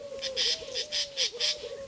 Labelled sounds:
Woodchat Shrike (Lanius senator)
- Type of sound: call
- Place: Province de Boulemane, Fès-Meknès, Morocco
- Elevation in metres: 950
- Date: 2020-04-04 11:50